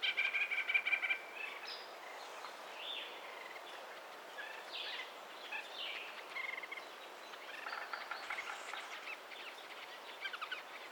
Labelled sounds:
White-breasted Nuthatch (Sitta carolinensis)